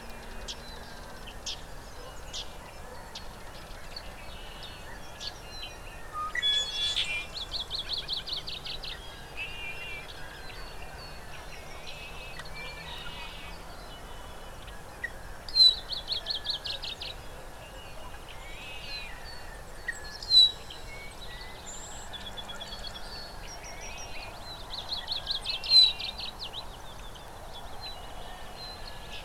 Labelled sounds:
Red-winged Blackbird (Agelaius phoeniceus)